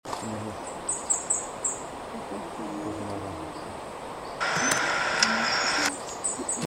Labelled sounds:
Spectacled Tetraka (Xanthomixis zosterops)
- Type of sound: call
- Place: Chez Aroll, Masoala NP, Madagascar
- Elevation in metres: 200
- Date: 2013-11-09 08:30